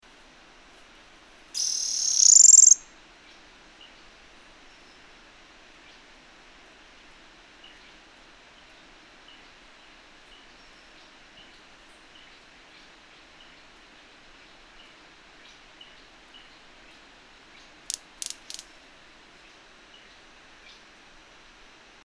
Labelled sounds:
Bronze-olive Pygmy Tyrant (Pseudotriccus pelzelni)
- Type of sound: song
- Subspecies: berlepschi
- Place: RNA Las Tangaras, Choco, Colombia
- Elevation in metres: 1800
- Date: 2011-06-24 09:40